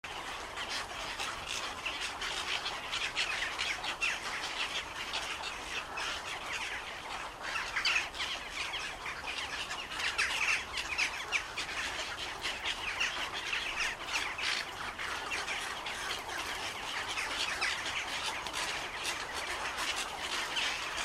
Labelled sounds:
Western Cattle Egret (Bubulcus ibis)
- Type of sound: call
- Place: paseo de san juan de aznalfarache, sevilla, andalucía, Spain
- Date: 2015-12-29
- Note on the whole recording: Parte 3 de 3. XC297696 primera parte. XC297697 segunda parte. XC297698 tercera parte. Un dormidero comunal de garcilla bueyera y grajilla ubicado en un grupo de álamos blancos a la orilla del río Guadalquivir. Las grajillas empiezan a llegar primero y antes de ubicarse en los árboles donde duermen ejecutan vuelos de reconocimiento alrededor de toda la zona y socializan, mientras las garcillas empiezan a llegar más tarde y de forma directa. Éstos se puede observar a lo largo de la grabación dividida en tres partes. La primera de ellas está identificada como de grajilla, la segunda como songscape y la tercera como garcilla bueyera, para que el audio quede reflejado en cualquier búsqueda de archivos que se pueda hacer. El lugar, además, es frecuentado por personas y perros pues hay un paseo fluvial, y las aves muestran una gran tolerancia sin prácticamente espantarse ante nadie